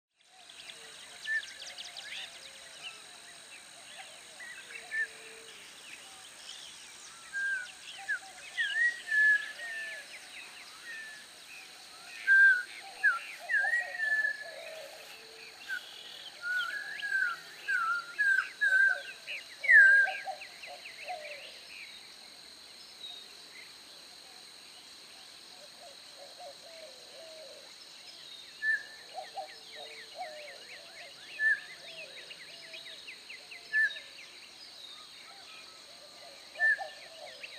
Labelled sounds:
Audubon's Oriole (Icterus graduacauda)
- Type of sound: call, song
- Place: Salineno, Starr Co., TX, United States
- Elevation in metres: 60
- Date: 2015-05-08 07:00
- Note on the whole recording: two call types, possibly two birds in heavy vegetation along river